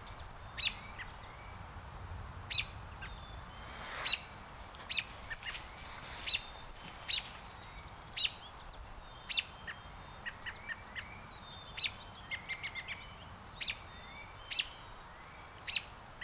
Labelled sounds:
American Robin (Turdus migratorius)
- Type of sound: call